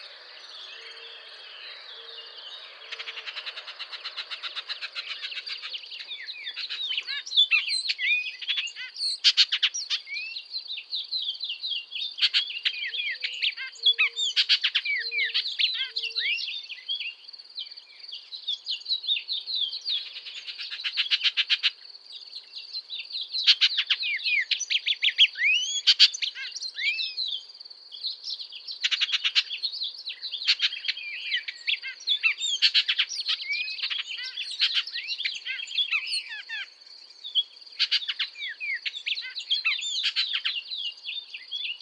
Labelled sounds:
Bullock's Oriole (Icterus bullockii)